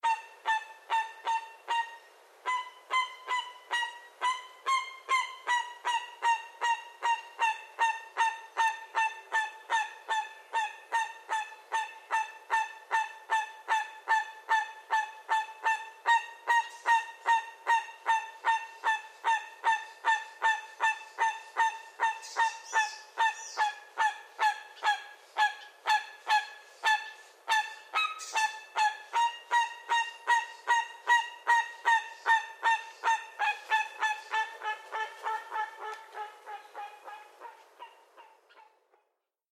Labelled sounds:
Crested Guan (Penelope purpurascens)
- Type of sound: call
- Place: Un Poco del Choco, Pichincha, Ecuador
- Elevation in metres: 1200
- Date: 2014-11-26 12:00